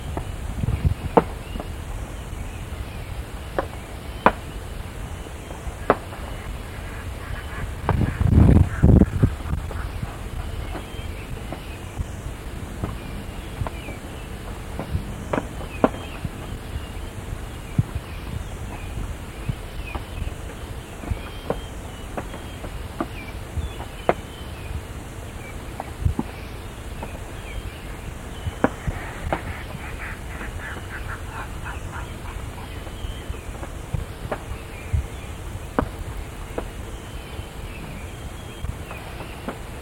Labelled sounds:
Imperial Snipe (Gallinago imperialis)
- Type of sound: flight call, song, roding
- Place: Sumaco, Camp 3, Provincia de Napo, Ecuador
- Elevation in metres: 2800
- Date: 2004-04-14 18:30